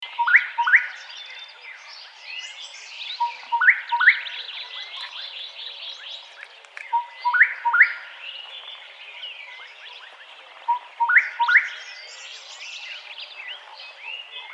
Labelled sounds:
Gorgeous Bushshrike (Telophorus viridis)
- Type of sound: song
- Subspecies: quadricolor
- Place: Mkhuze Game Reserve, Kwazulu-Natal, South Africa
- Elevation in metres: 120
- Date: 2019-11-06 05:48